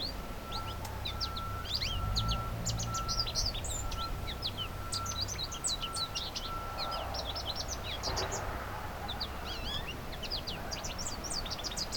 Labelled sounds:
American Goldfinch (Spinus tristis)